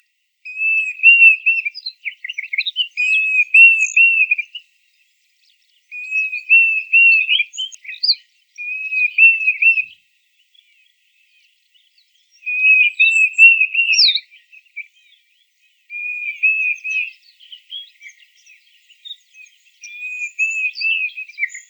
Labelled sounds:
Diederik Cuckoo (Chrysococcyx caprius)
- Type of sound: call
- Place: Ventersdorp, Southern DC, North West, South Africa
- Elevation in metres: 1400
- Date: 2018-11-29 06:00
- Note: Wind noise removed